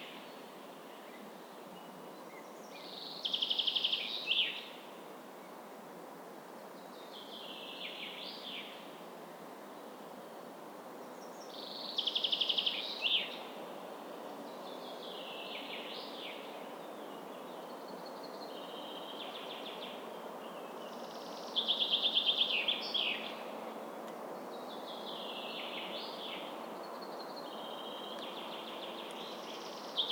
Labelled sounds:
Common Chaffinch (Fringilla coelebs)
- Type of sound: song